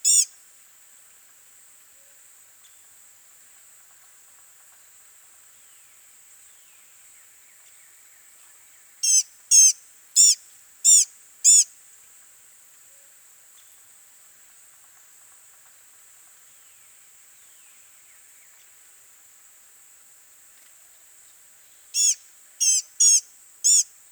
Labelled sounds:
Blue-grey Gnatcatcher (Polioptila caerulea)